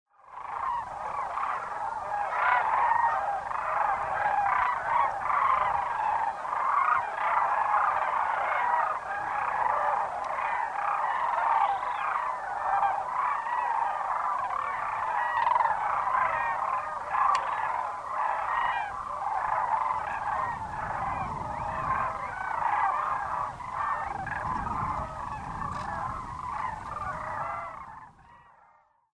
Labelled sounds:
Sandhill Crane (Antigone canadensis)
- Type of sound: call
- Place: South of Sunizona, Cochise County, Arizona, United States
- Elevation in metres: 1290
- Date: 2009-12-27 11:27
- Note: Calls from hundreds of individuals in flight; they took off as a coyote walked through the field where they were resting